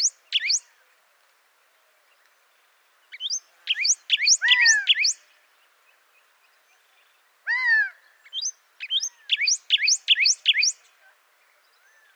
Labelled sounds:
Northern Cardinal (Cardinalis cardinalis)
- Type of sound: song